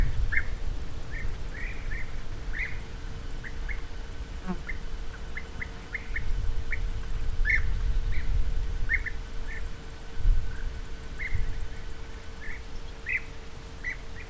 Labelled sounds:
European Bee-eater (Merops apiaster)
- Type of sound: call
- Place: Atessa, Province of Chieti, Abruzzo, Italy
- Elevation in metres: 140
- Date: 2022-08-15 12:40